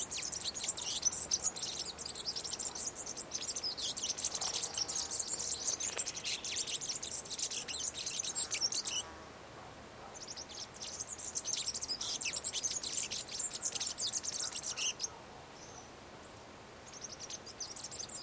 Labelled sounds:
European Serin (Serinus serinus)